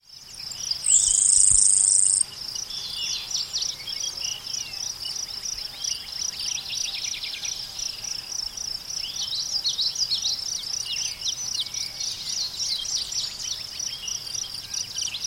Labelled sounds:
Grasshopper Sparrow (Ammodramus savannarum)
- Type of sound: song
- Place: Murphy-Hanrehan Park Reserve, Dakota, Minnesota, United States
- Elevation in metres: 300
- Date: 2015-06-14 08:00
- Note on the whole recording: Mild high pass filter. No other edits, original available